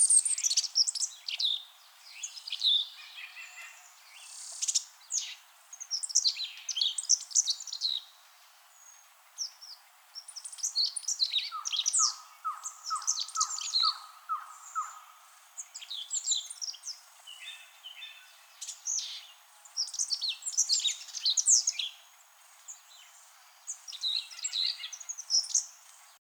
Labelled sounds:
Mexican Chickadee (Poecile sclateri)
- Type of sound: call